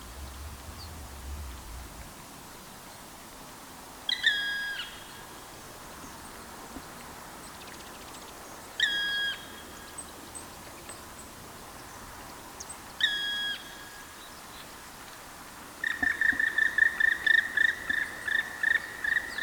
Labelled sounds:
Black Woodpecker (Dryocopus martius)